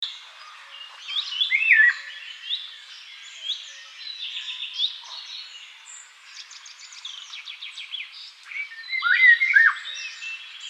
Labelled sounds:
Eurasian Golden Oriole (Oriolus oriolus)
- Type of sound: call, song
- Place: Haaksbergen, Haaksbergen, Overijssel, Netherlands
- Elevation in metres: 40
- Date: 2017-06-05 06:04